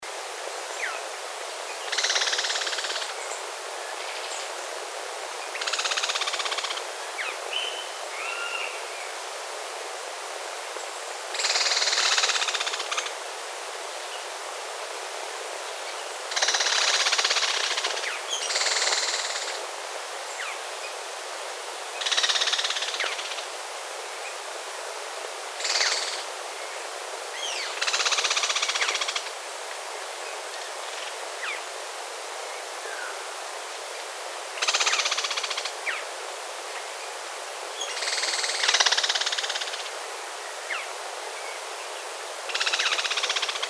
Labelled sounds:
East Amazonian Fire-eye (Pyriglena leuconota)
- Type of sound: call
- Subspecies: pernambucensis
- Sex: female, male
- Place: Murici, Alagoas, Brazil
- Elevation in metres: 110
- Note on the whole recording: At least six individuals, both sexes, attending an ant swarm